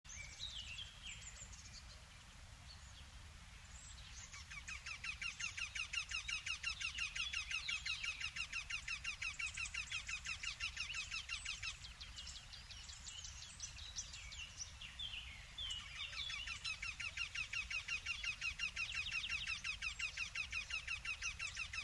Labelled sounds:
Eurasian Wryneck (Jynx torquilla)
- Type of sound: song
- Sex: male
- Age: adult
- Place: arroyo bejarano, córdoba, andalucía, Spain
- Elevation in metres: 420
- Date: 2018-04-10
- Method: in the hand
- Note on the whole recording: canto acelerado. Hábitat de bosque mediterráneo umbrío atravesado por un arroyo